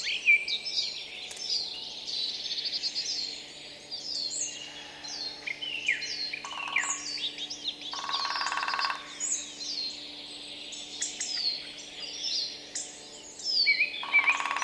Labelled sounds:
Lesser Spotted Woodpecker (Dryobates minor)
- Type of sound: drumming